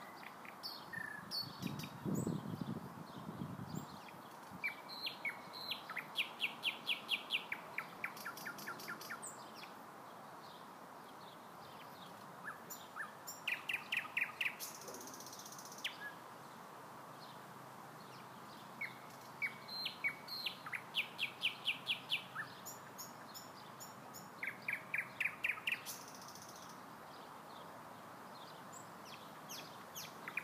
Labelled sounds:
Thrush Nightingale (Luscinia luscinia)
- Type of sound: song